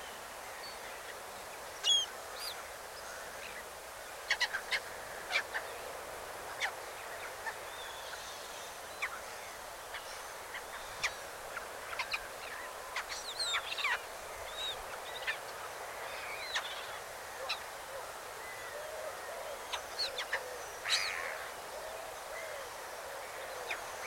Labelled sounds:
Black-headed Gull (Chroicocephalus ridibundus)